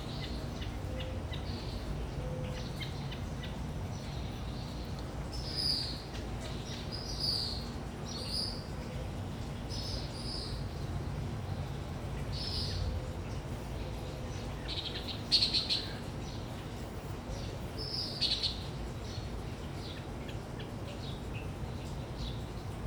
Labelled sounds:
Antillean Nighthawk (Chordeiles gundlachii)
- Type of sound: call